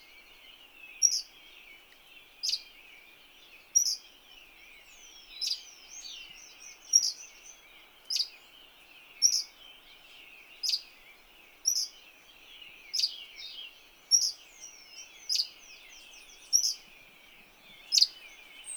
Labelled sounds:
Rufous-breasted Chat-Tyrant (Ochthoeca rufipectoralis)
- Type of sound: dawn song